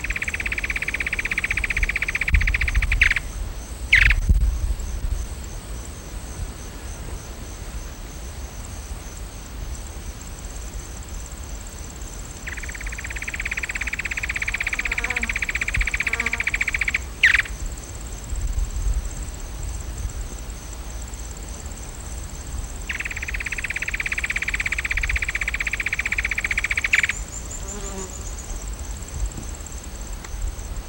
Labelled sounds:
Rusty-backed Antwren (Formicivora rufa)
- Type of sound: song